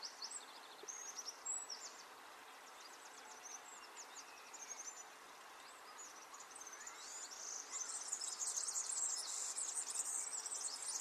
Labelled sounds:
European Serin (Serinus serinus)
- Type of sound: song